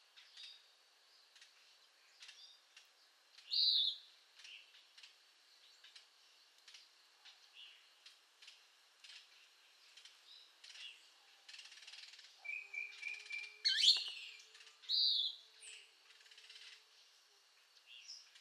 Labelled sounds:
Thick-billed Kingbird (Tyrannus crassirostris)
- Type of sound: call